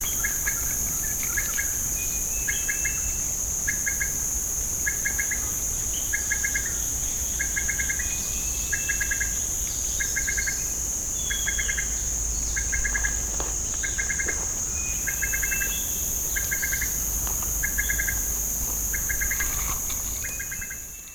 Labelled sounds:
Speckled Tinkerbird (Pogoniulus scolopaceus)
- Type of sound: song
- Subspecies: flavisquamatus
- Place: Mabira Forest Reserve (The Rain Forest Lodge), Buikwe district, Uganda
- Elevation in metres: 1300
- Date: 2013-06-16 09:00
- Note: Same bird as XC138927